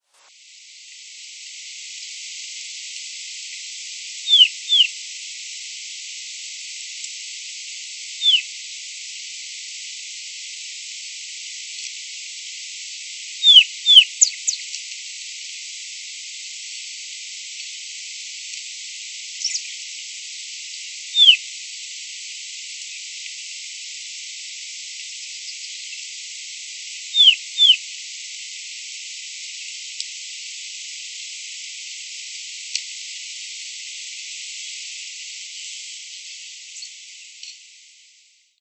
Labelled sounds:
Nilgiri Pipit (Anthus nilghiriensis)
- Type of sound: call
- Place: Kannan Devan Hills, Idukki, Kerala, India
- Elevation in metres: 2000
- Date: 2020-02-10 08:30